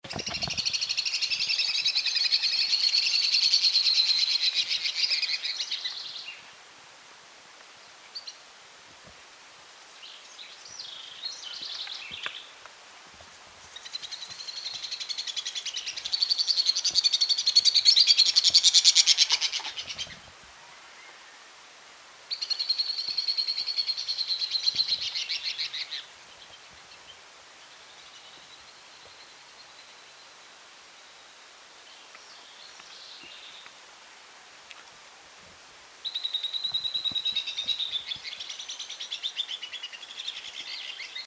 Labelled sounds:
White-throated Swift (Aeronautes saxatalis)
- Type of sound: call
- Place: Elko County, Nevada, United States
- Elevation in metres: 2200
- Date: 2018-07-09 08:00
- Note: About 80ft away flying around cliff nest sites, multiple individuals. Same group as XC425114 and XC425115